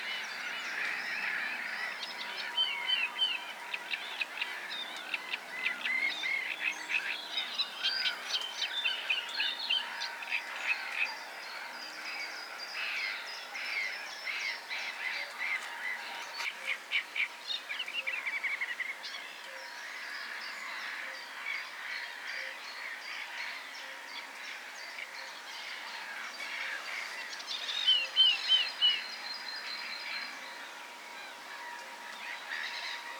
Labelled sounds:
Great Reed Warbler (Acrocephalus arundinaceus)
- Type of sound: song
- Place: Bernissart, Hainaut, Walloon Region, Belgium
- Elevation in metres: 20
- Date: 2014-05-05 10:30